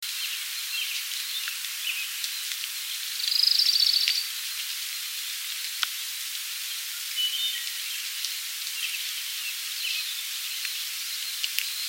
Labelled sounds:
Orange-crowned Warbler (Leiothlypis celata)
- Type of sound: song
- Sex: male
- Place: Tualatin River NWR, Washington County, Oregon, United States
- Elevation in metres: 40
- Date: 2019-04-14 13:26